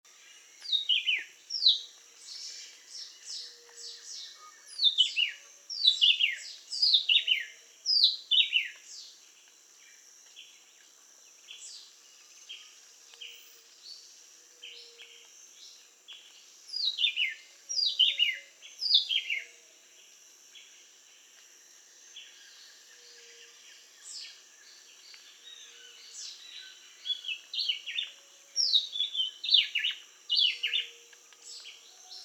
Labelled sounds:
Fawn-breasted Wren (Cantorchilus guarayanus)
- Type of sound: call
- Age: adult
- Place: Hamburgo, Riberalta, Beni, Bolivia
- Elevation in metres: 130
- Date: 2023-10-21 06:28
- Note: simple song or song phrase